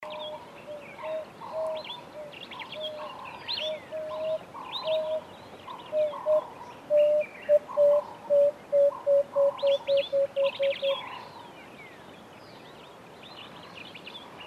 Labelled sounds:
Emerald-spotted Wood Dove (Turtur chalcospilos)
- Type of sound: call
- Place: Port Alfred, Western District, Eastern Cape, South Africa
- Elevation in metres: 20
- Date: 2017-09-03 09:30
- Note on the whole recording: Bird heard calling from behind a bush on the roadside in early Spring